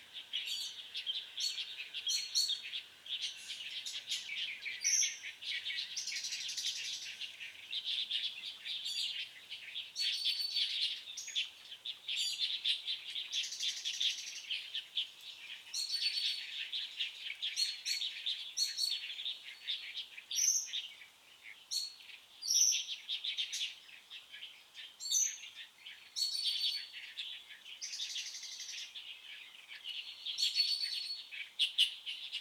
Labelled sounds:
Chinese Blackbird (Turdus mandarinus)
- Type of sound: call